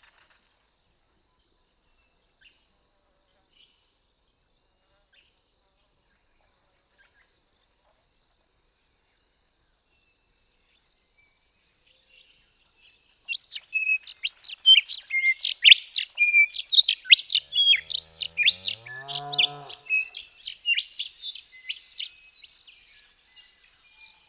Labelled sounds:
Rufous Songlark (Cincloramphus mathewsi)